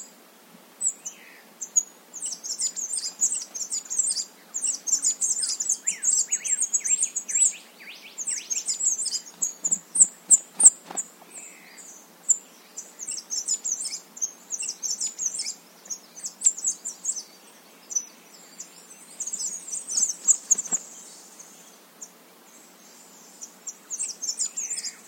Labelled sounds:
Blue-capped Tanager (Sporathraupis cyanocephala)